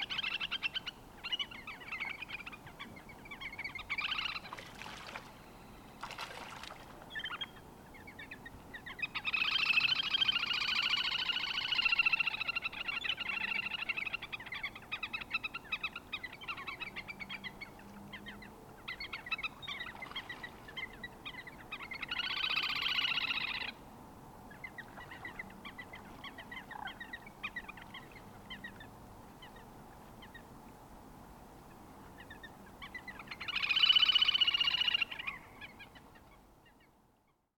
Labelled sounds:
Little Grebe (Tachybaptus ruficollis)
- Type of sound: call